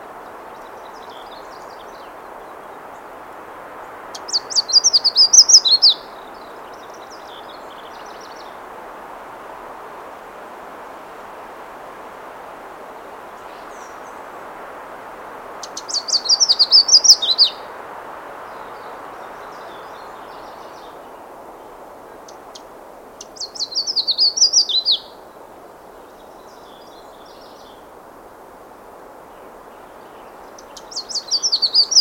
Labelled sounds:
Red-faced Warbler (Cardellina rubrifrons)
- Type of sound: song